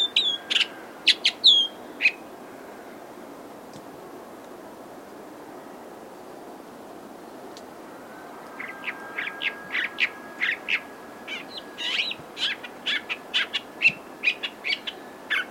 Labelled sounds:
California Thrasher (Toxostoma redivivum)
- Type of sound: song